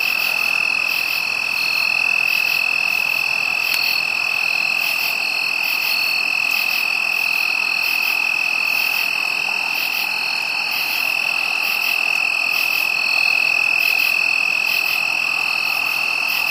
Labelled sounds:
Broad-winged Tree Cricket (Oecanthus latipennis)
- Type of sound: calling song